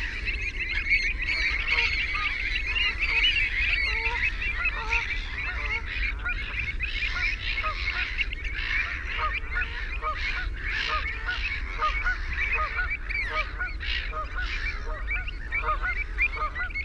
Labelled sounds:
Black-headed Gull (Chroicocephalus ridibundus)
- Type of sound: call